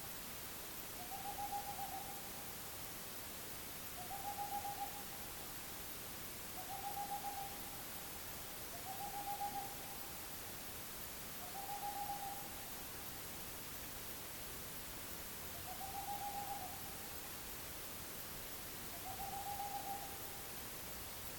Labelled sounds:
Boreal Owl (Aegolius funereus)